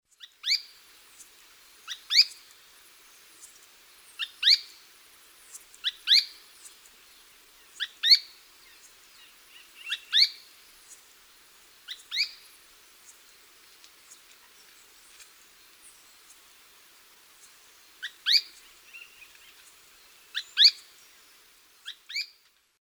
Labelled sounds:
Azara's Spinetail (Synallaxis azarae)
- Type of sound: song
- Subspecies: media
- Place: Napo: 'Cabañas San Isidro', 1-2 km SW Cosanga, Ecuador
- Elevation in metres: 2050